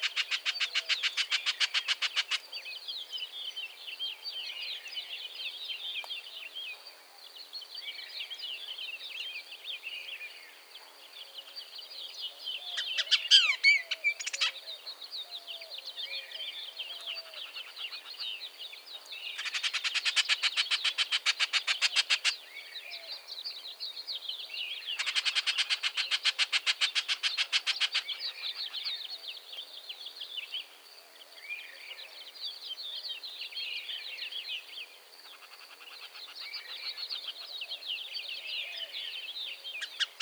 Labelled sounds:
Bullock's Oriole (Icterus bullockii)